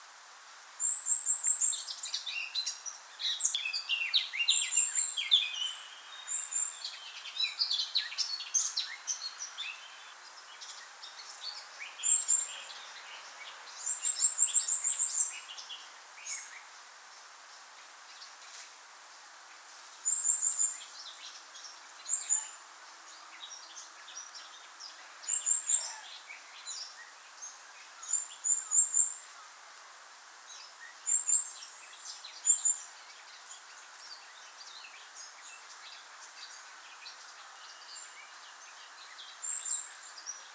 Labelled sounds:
Eurasian Blackcap (Sylvia atricapilla)
- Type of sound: song
- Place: Colina do Sagrado Coração de Jesus, São Vicente, Braga, Portugal
- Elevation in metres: 240
- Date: 2022-01-11 09:10